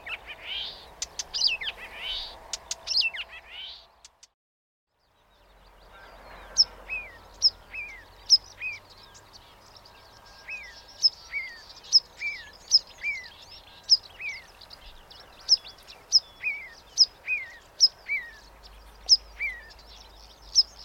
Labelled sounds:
Blyth's Reed Warbler (Acrocephalus dumetorum)
- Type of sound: song